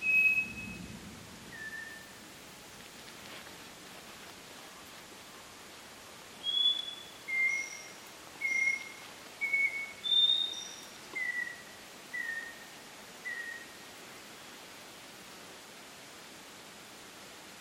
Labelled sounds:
Southern Nightingale-Wren (Microcerculus marginatus)
- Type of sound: song